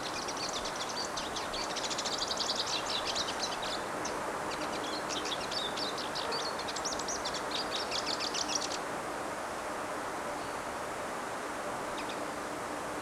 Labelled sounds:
Black-chinned Siskin (Spinus barbatus)
- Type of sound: song